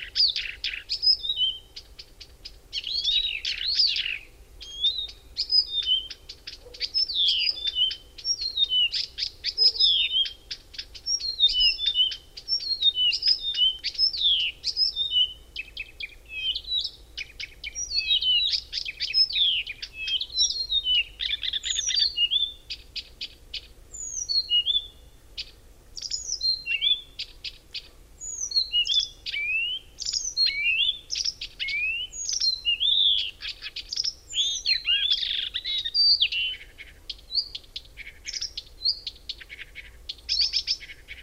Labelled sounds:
Blyth's Reed Warbler (Acrocephalus dumetorum)